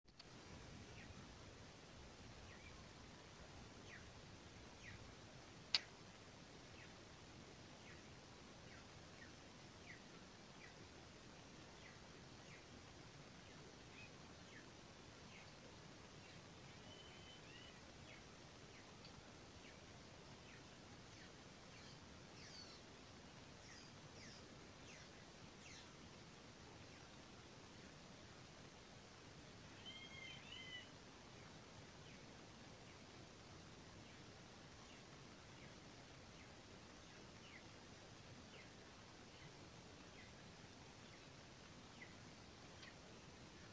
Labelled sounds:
Northern Mountain Cacique (Cacicus leucoramphus)
- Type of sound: call
- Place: Ventanas Peak Road, Jardin, Antioquia, W Andes, Colombia
- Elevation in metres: 2600
- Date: 2017-04-04 10:30